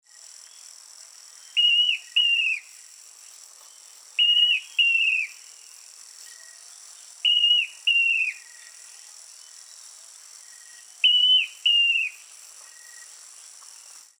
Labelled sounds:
Montane Nightjar (Caprimulgus poliocephalus)
- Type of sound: song
- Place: Rubanda, Kabale, Western Region, Uganda
- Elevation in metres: 2400
- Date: 2015-02-25 18:40
- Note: One individual coming very close after playback. Flew away after singing briefly. Another individual was singing farther away. Habitat: garden, fields, primary montane forest